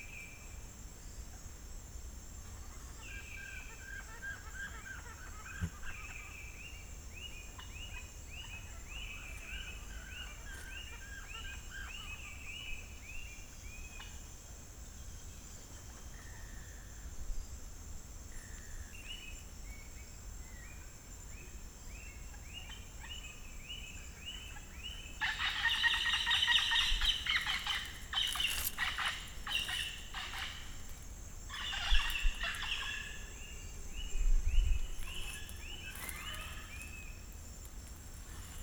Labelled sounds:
Southern Mealy Amazon (Amazona farinosa)
- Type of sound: song